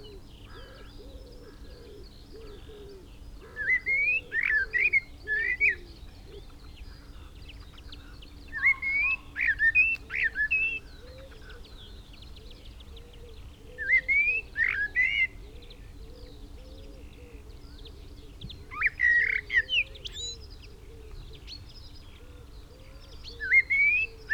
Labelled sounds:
Common Blackbird (Turdus merula)
- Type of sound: song